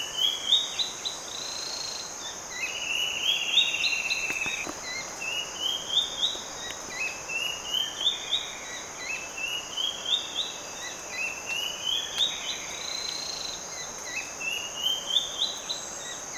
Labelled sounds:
Grey-throated Leaftosser (Sclerurus albigularis)
- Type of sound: song